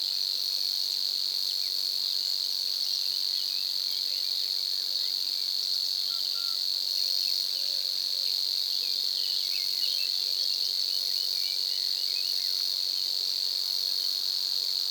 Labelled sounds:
Savi's Warbler (Locustella luscinioides)